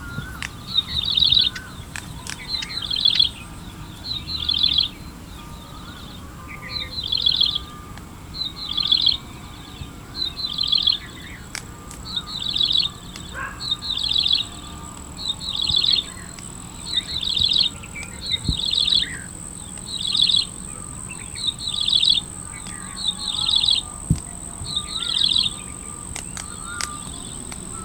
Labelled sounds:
Yellow-bellied Prinia (Prinia flaviventris)
- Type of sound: song
- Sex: male
- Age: adult
- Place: North 24 Parganas (near Karana Madhabpur), Presidency Division, West Bengal, India
- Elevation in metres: 10
- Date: 2023-03-29 16:30